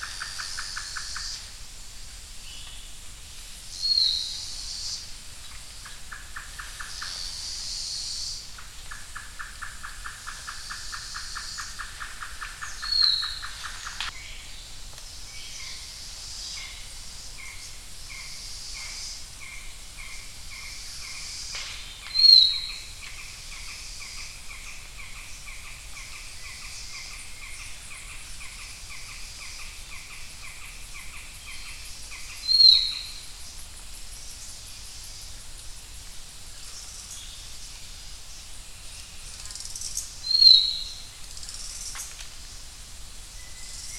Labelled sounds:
Peruvian Antpitta (Grallaricula peruviana)
- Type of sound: song